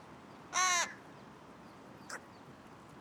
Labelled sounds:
Carrion Crow (Corvus corone)
- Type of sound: call
- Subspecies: corone
- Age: juvenile
- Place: Jardin des Plantes, Paris, Paris, Île-de-France, France
- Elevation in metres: 40
- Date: 2019-12-14 16:30
- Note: G116 (1cy) cawing and sneezing. Distance: ~2m Equipment: Tascam DR-100mkIII + Sennheiser ME66/K6 + Rycote Super Softie Edits: none